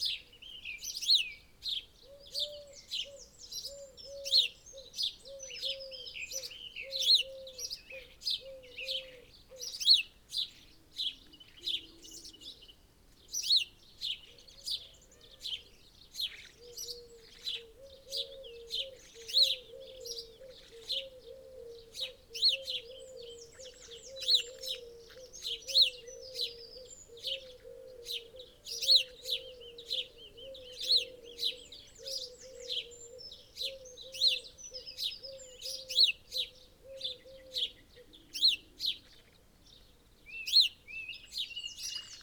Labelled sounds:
House Sparrow (Passer domesticus)
- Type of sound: call